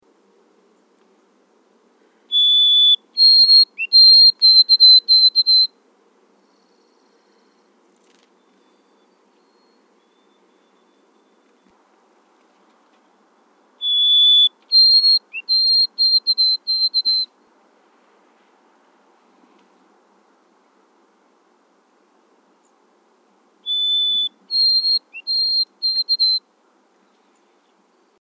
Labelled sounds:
White-throated Sparrow (Zonotrichia albicollis)
- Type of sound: song
- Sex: male
- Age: adult
- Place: Cannon Mountain, Grafton Co., New Hampshire, United States
- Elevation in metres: 1200
- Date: 2019-06-24 10:00